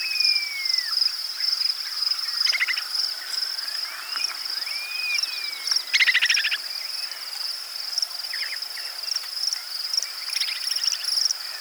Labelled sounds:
Upland Sandpiper (Bartramia longicauda)